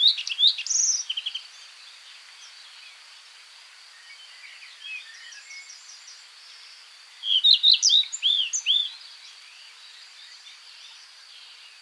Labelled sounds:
Common Redstart (Phoenicurus phoenicurus)
- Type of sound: song